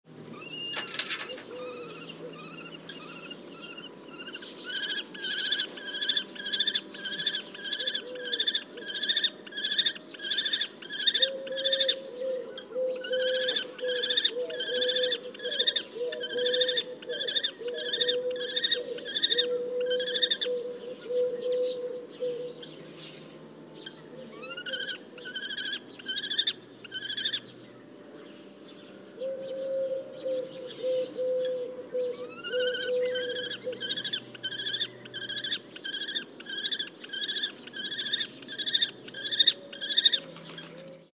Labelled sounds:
Common Kestrel (Falco tinnunculus)
- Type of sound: call
- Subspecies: tinnunculus
- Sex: female
- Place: Złaków Kościelny, łowicki, województwo łódzkie, Poland
- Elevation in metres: 90
- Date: 2015-03-08 12:40
- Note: Female attracted by male to the nesting place. Semicolony of about 6 pairs